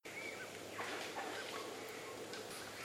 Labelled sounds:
Spix's Guan (Penelope jacquacu)
- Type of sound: alarm call
- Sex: female
- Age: adult
- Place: Sinop, Mato Grosso, Estrada Clotilde, Brazil
- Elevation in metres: 380
- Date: 2023-02-17 16:52
- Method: in the hand